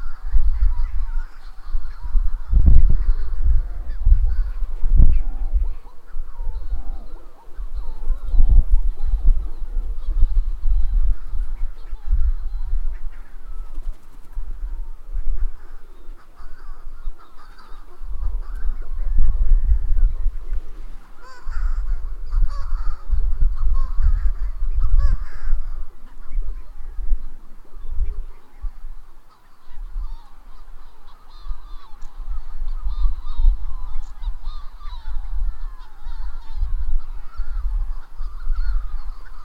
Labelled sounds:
Manx Shearwater (Puffinus puffinus)